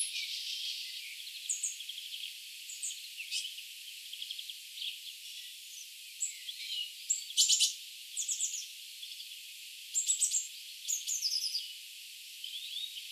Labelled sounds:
Eurasian Blue Tit (Cyanistes caeruleus)